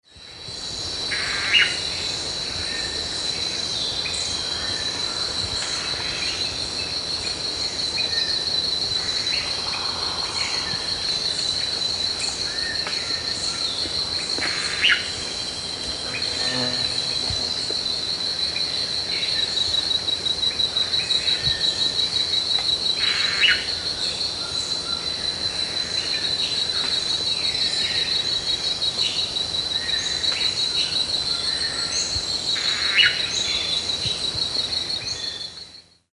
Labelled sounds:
White-crowned Manakin (Pseudopipra pipra)
- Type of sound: song
- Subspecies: coracina
- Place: Napo: 3 km NW Guagua Sumaco, Ecuador
- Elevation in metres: 1260
- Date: 2002-02-18 07:05